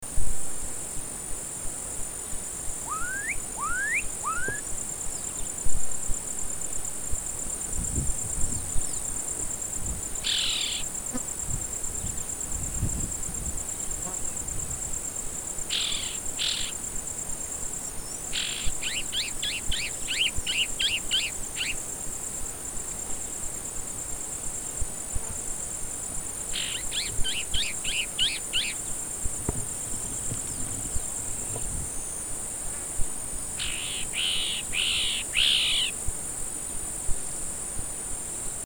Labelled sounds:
Black-capped Donacobius (Donacobius atricapilla)
- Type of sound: call, song
- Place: Tres Marías, Formosa, Argentina
- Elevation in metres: 60
- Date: 2012-11-24 18:00